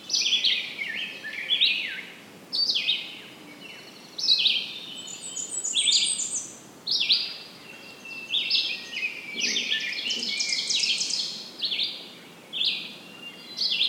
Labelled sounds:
Rose-breasted Grosbeak (Pheucticus ludovicianus)
- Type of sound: song